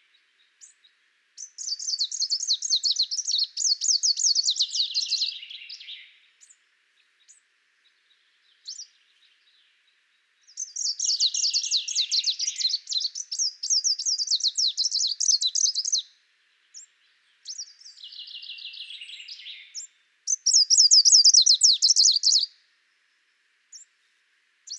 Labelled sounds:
Greenish Warbler (Phylloscopus trochiloides)
- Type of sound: song